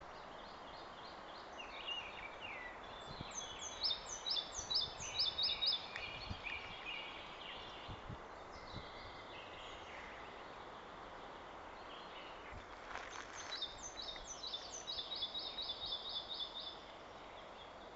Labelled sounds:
Red-breasted Flycatcher (Ficedula parva)
- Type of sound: song
- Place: Urzhumka, Zvenigovsky District, Mari El Republic, Russian Federation
- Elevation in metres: 60
- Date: 2013-05-09 10:00